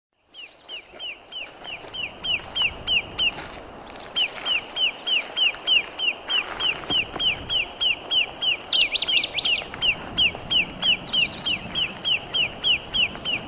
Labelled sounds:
Lesser Yellowlegs (Tringa flavipes)
- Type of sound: song
- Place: Alaska along the Denali Highway, United States
- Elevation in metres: 800
- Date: 2008-06-15 9:00
- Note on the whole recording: Bird was perched at the top of a small spruce tree in wetland bog. Song was natural